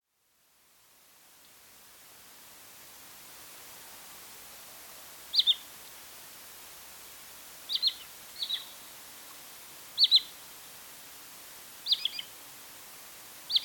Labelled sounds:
Wood Sandpiper (Tringa glareola)
- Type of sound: call, flight call
- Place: Hällögern; Västerbotten, Sweden
- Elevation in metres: 0
- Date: 2021-07-21 00:00
- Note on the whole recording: Passive Recording with Audiomoth 1.2 and Clippy Mic